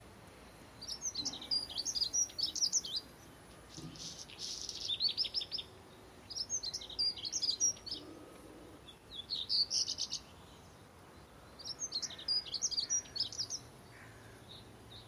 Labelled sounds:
Dunnock (Prunella modularis)
- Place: Mechelen, Antwerpen, Vlaanderen, Belgium
- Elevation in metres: 10
- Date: 2020-04-06 10:00
- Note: There were 3 birds singing at the top of a tree or house. They look like a willow warbler, but the sound isn't typical I think? After the song there is a strange scratch sound, but not after every song. Anyone that can help me? :)